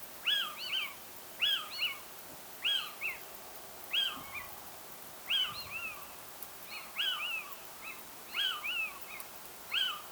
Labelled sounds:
Little Owl (Athene noctua)